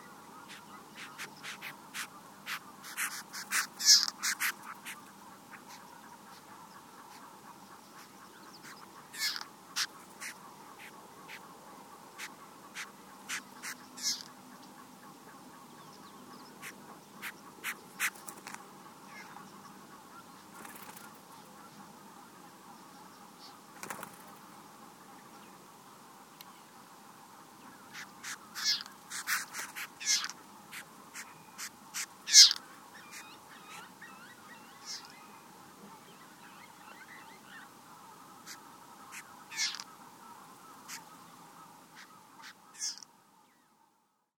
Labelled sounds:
Grey-rumped Swallow (Pseudhirundo griseopyga)